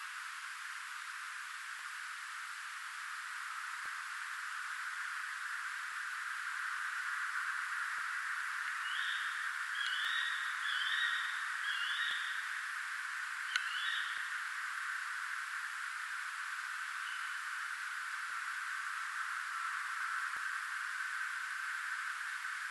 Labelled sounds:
Tawny Owl (Strix aluco)
- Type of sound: call